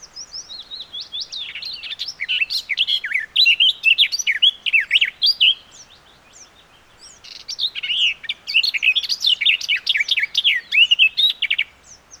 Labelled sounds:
Garden Warbler (Sylvia borin)